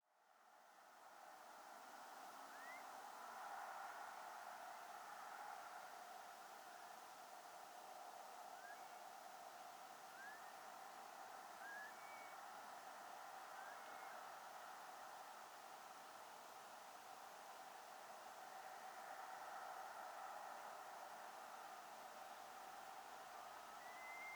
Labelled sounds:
Eurasian Curlew (Numenius arquata)
- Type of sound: nocturnal flight call
- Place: Panazol, Haute-Vienne, Nouvelle-Aquitaine, France
- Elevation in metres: 300
- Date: 2021-04-27 03:05